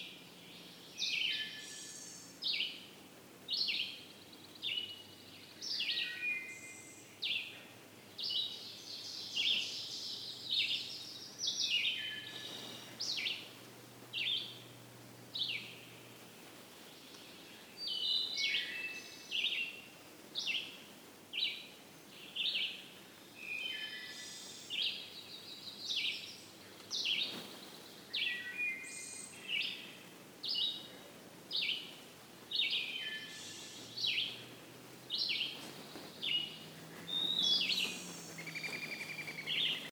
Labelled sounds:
Red-eyed Vireo (Vireo olivaceus)
- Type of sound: song